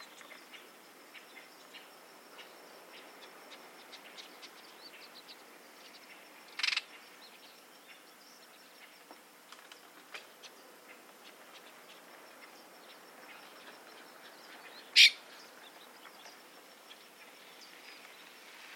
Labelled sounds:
Grey Thrasher (Toxostoma cinereum)
- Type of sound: call